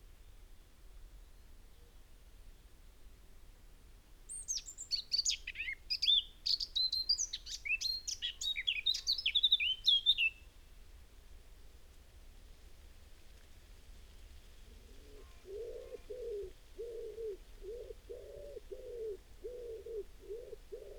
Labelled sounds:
Eurasian Blackcap (Sylvia atricapilla)
- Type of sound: song